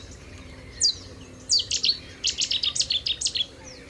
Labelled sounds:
Cetti's Warbler (Cettia cetti)
- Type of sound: song
- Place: Arrondissement du Blanc (near Mézières-en-Brenne), Indre, Centre-Val de Loire, France
- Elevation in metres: 100
- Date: 2021-03-03